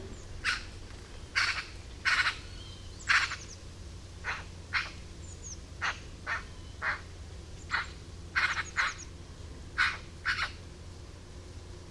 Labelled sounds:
Eurasian Magpie (Pica pica)
- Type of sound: call
- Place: Moulin de Bazoncourt, Moselle, Lorraine, France
- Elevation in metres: 220
- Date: 2012-10-22 10:00